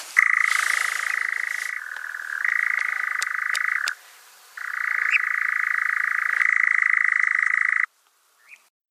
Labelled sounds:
European Nightjar (Caprimulgus europaeus)
- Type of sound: song
- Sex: male
- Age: adult
- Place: Plourivo, Côtes-d'Armor, Bretagne, France
- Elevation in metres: 90
- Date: 2020-07-10 00:30
- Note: On the heathland, flapping wings